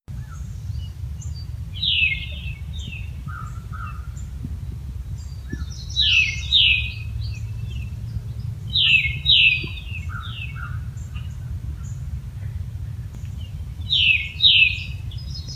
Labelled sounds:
Tufted Titmouse (Baeolophus bicolor)
- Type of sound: call
- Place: Ohio (near Akron), Summit County, Ohio, United States
- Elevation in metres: 300
- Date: 2017-06-21 07:00
- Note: Odd call from a Tufted Titmouse